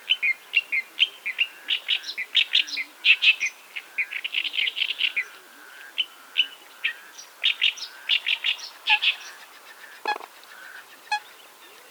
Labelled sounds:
Oriental Reed Warbler (Acrocephalus orientalis)
- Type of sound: song